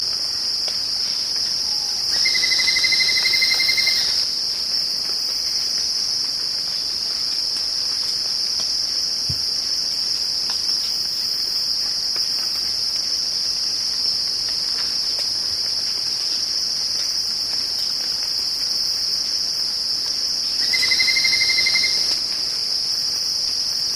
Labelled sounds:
Vinous-breasted Sparrowhawk (Accipiter rhodogaster)
- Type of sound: call, song
- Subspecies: sulaensis
- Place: Kokolomboi, Peleng - site 2 above village, Indonesia
- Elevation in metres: 500
- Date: 2009-03-09 09:30
- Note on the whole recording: Previously uploaded on Project Avocet as AV3233. Indication of location and coordinates is approximate; secondary forest just above Kokolomboi village. An adult bird calling near its nest